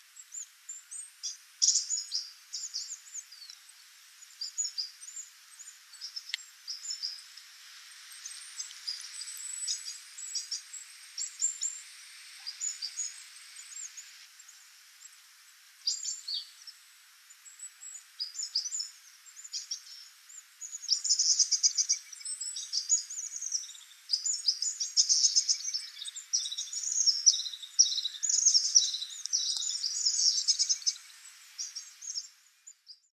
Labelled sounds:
Willow Tit (Poecile montanus)